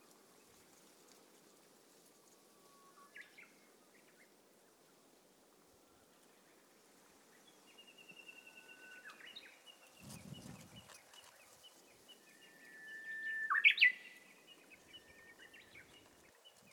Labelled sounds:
Japanese Bush Warbler (Horornis diphone)